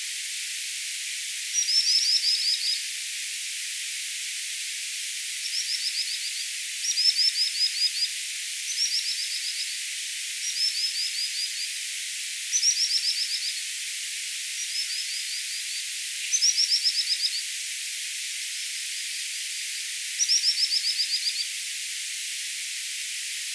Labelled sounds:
Common Sandpiper (Actitis hypoleucos)
- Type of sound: flight call
- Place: Amersfoort, Amersfoort, Utrecht, Netherlands
- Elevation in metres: 10
- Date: 2017-05-02 01:40